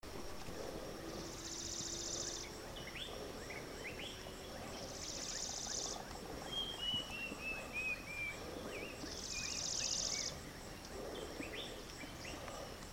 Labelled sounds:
Dorst's Cisticola (Cisticola guinea)
- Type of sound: song
- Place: West Gonja, Northern Region, Ghana
- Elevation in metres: 170
- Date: 2018-04-09 07:00
- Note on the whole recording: Heard singing earlier and tracked down, then luckily it began calling again and I got this one cut. Rufous Cisticola was also in the same area. this species had a much redder top of the head. This bird was calling from a small sapling about 2.5 m, up after heavy rain overnight